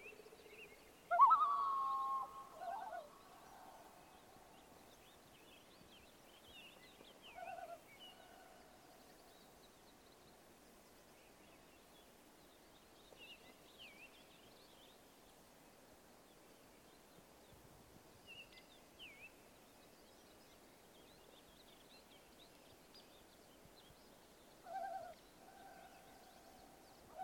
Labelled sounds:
Common Loon (Gavia immer)
- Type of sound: duet